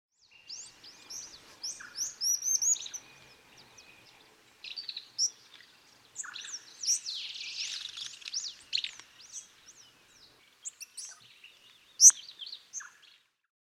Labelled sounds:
Crowned Slaty Flycatcher (Griseotyrannus aurantioatrocristatus)
- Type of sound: call
- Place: San Jose de las Salinas, Córdoba, Argentina
- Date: 2013-10-25 09:00